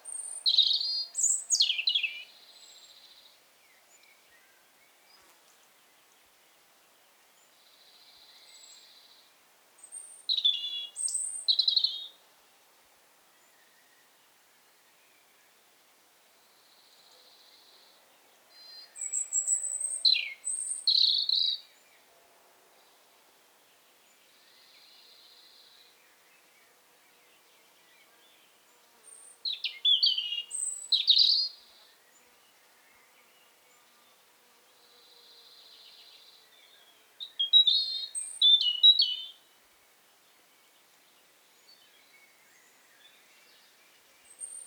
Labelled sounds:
European Robin (Erithacus rubecula)
- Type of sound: song